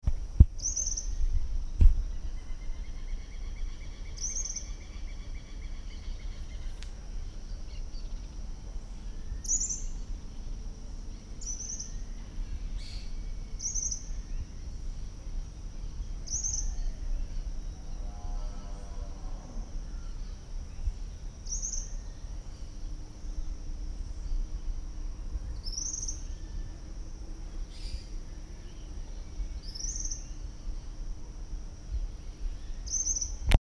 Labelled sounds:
Tropical Kingbird (Tyrannus melancholicus)
- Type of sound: call
- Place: Iporá, State of Goiás, Brazil
- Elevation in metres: 600
- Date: 2014-12-29 07:35
- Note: The specimen was recorded at Nascente Grota Seca municipal park